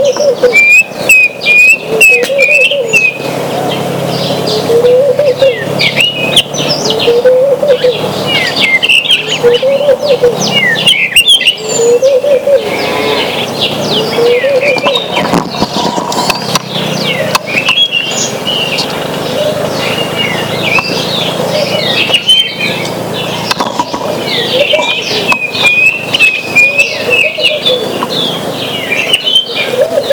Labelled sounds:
Klaas's Cuckoo (Chrysococcyx klaas)
- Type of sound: call
- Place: Katkop farm, Cradock, Eastern Cape, South Africa
- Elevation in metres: 950
- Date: 2016-10-16 14:00